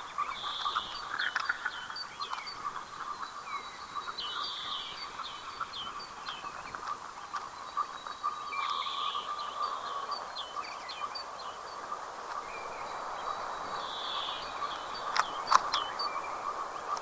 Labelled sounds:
Common Merganser (Mergus merganser)
- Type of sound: song